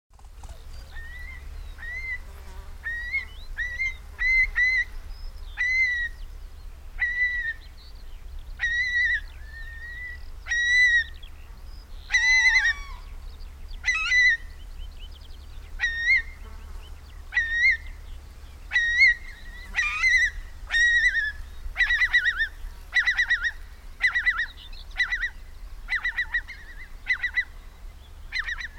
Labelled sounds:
Eurasian Curlew (Numenius arquata)
- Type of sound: alarm call
- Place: Gmina Lipowiec Kościelny (near Głużek), mławski, mazowieckie, Poland
- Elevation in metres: 110
- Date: 2017-05-22 14:00